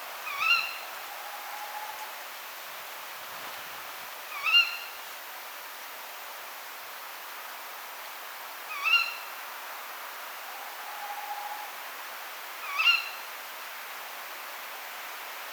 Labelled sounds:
Tawny Owl (Strix aluco)
- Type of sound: call